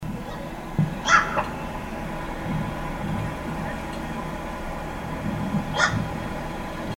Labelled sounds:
Black-crowned Night Heron (Nycticorax nycticorax)
- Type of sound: call
- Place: Colombia Humedal Jaboque, ciudad de Bogota, Colombia
- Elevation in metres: 2600
- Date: 2011-12-05 08:00